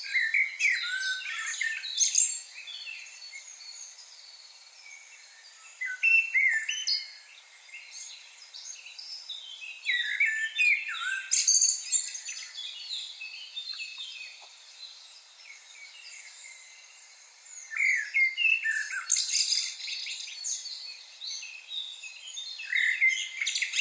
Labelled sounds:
Common Blackbird (Turdus merula)
- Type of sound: song